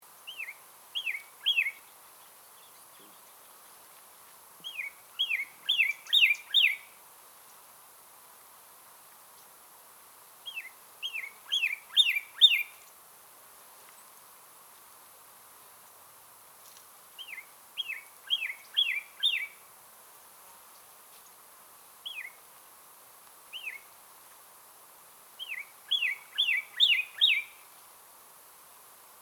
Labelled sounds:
Northern Cardinal (Cardinalis cardinalis)
- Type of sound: song
- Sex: male
- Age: adult
- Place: Waterman Creek, Yavapai County, Arizona, United States
- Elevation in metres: 1000
- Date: 2022-04-18 08:30
- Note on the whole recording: about 5m away in mesquite bosque beside cottonwood dominated riparian